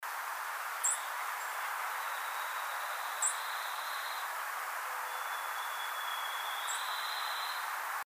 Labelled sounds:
Chipping Sparrow (Spizella passerina)
- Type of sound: flight call
- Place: Morton Arboretum, DuPage County, Illinois, United States
- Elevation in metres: 220
- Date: 2016-04-23 09:16
- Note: From a bird foraging on the ground